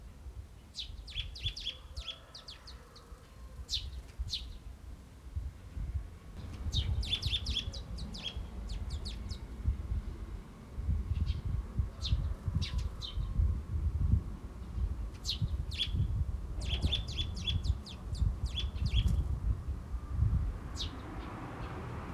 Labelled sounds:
Eurasian Tree Sparrow (Passer montanus)
- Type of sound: call
- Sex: male
- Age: adult
- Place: Zhuo'er Mountain, Haibei, Qinghai, China
- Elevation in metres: 3000
- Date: 2022-07-18 19:37